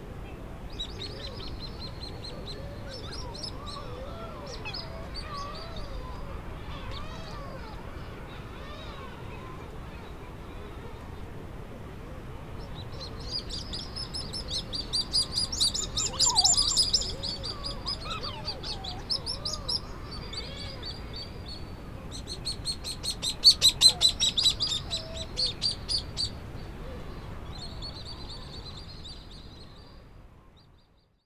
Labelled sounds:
Black-winged Petrel (Pterodroma nigripennis)
- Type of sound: flight call